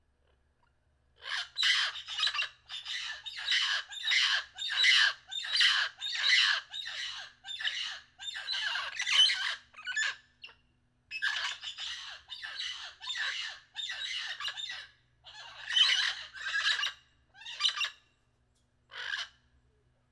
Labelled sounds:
Northern Mealy Amazon (Amazona guatemalae)
- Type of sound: call
- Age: adult
- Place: Parque Yaguarundi, Mexico
- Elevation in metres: 40
- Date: 2023-02-26 08:12
- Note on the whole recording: bird in captivity.. rehab